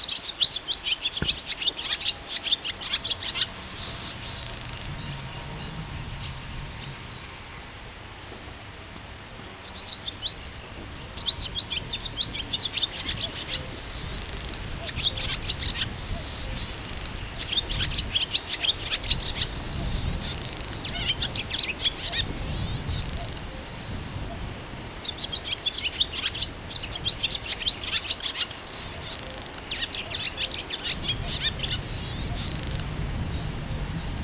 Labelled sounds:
Barn Swallow (Hirundo rustica)
- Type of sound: song
- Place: Polder nahe Stolpe bis zur Brücke, Germany
- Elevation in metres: 0
- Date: 2023-05-26 10:40